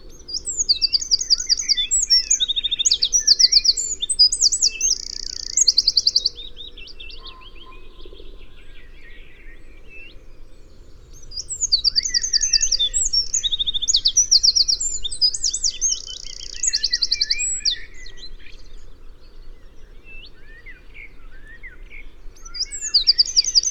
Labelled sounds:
Eurasian Wren (Troglodytes troglodytes)
- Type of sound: song